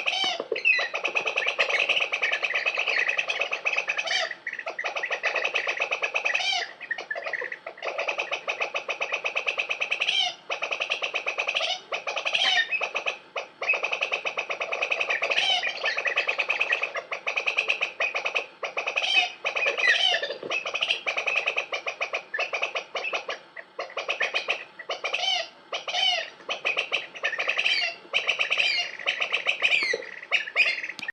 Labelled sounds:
Pied Avocet (Recurvirostra avosetta)
- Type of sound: call